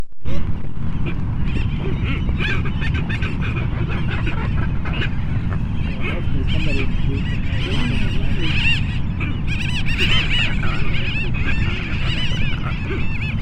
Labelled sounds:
Red-tailed Tropicbird (Phaethon rubricauda)
- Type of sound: call
- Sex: female, male
- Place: Eastern Island Midway Atoll, United States
- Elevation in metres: 10
- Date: 2012-03-14 10:07
- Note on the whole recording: Red-tailed tropic bird soundscape ... not filtered ... very windy ... some voices ... different bird calls dominate at different times